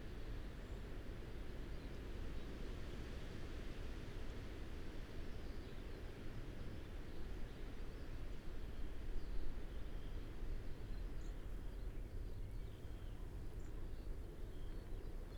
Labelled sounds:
Yellowhammer (Emberiza citrinella)
- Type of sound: call